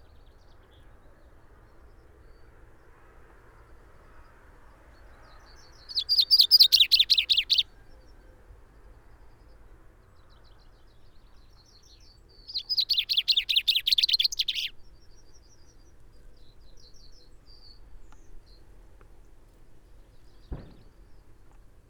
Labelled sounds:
Common Chaffinch (Fringilla coelebs)
- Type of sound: song